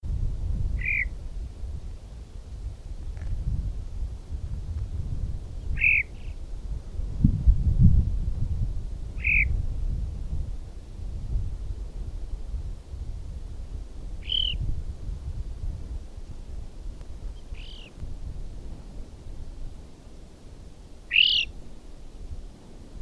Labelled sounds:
Alpine Chough (Pyrrhocorax graculus)
- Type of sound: flight call, song
- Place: Maden Yolu, Yahyalı, Turkey
- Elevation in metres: 2700
- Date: 2018-07-08 17:30